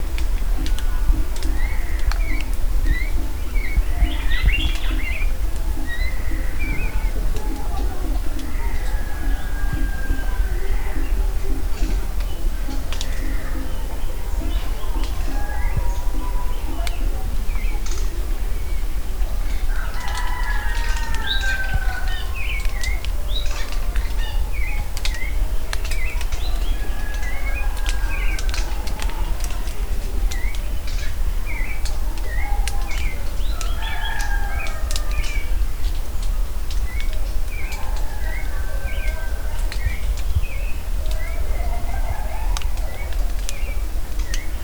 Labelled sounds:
Gabela Akalat (Sheppardia gabela)
- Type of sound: song
- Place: Kumbira - Conda area (ANGOLA BIRDING ROUTE), Angola
- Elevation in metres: 900
- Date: 2021-08-28 06:40